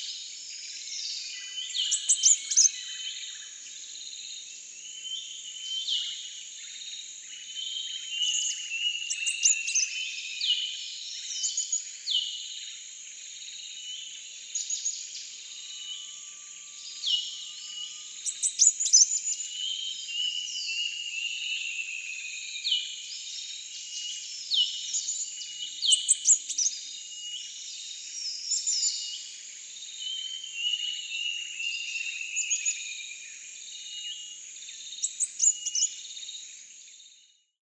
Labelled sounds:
Crimson Sunbird (Aethopyga siparaja)